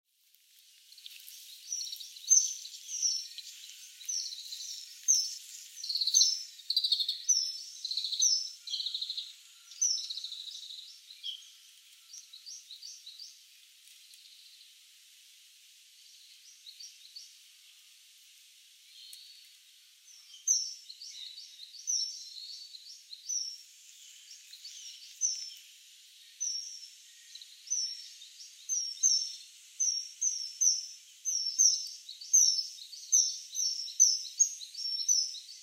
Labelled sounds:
Common Kingfisher (Alcedo atthis)
- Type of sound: call
- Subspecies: bengalensis
- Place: Cape Nanhui, China
- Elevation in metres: 0
- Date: 2020-05-03 11:00